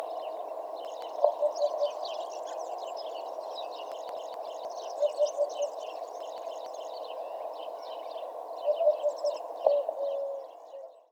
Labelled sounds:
Eurasian Hoopoe (Upupa epops)
- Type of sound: song
- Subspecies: epops
- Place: Parc Natural El Fondo d'Elx-Crevillent, Spain
- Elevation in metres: 10
- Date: 2022-04-26 06:00
- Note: Zoom F6 Telinga stereo mk2 in nearby fields